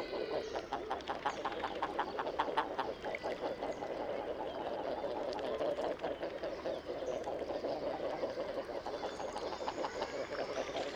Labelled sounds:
Common Eider (Somateria mollissima)
- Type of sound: call